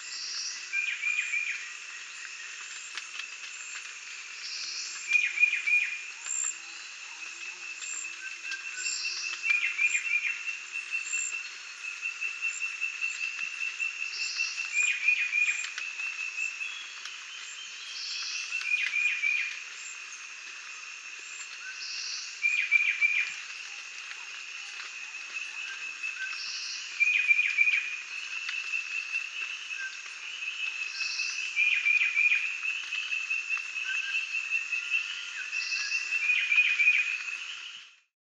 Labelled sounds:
White-breasted Wood Wren (Henicorhina leucosticta)
- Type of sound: song